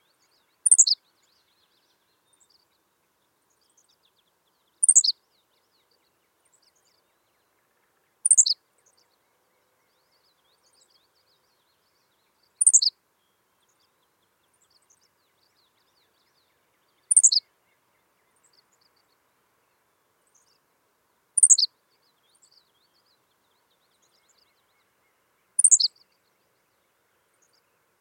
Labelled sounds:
Henslow's Sparrow (Centronyx henslowii)
- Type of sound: song